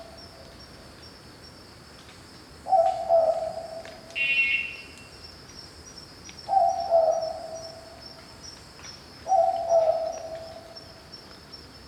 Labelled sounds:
Australian Boobook (Ninox boobook)
- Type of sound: song